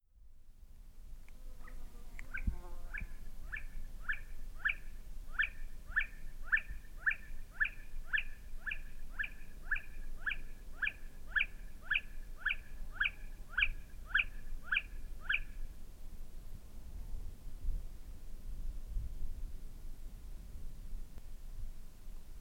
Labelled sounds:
Sand Partridge (Ammoperdix heyi)
- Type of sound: song
- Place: Wadi Ash Shuwaymiyyah, Oman
- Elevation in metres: 170
- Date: 2016-02-27 11:30